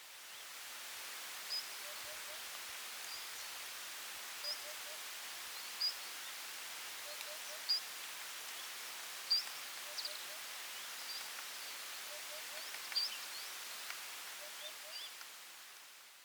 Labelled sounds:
Three-banded Plover (Charadrius tricollaris)
- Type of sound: alarm call
- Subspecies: tricollaris
- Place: Las Geel, Woqooyi Galbeed, Somaliland, Somalia
- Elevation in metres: 1000
- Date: 2014-04-05 10:30
- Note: Adult calling with juvenile nearby, in a wadi with some water. Tapping in background in latter half of the recording is of a feeding Cardinal Woodpecker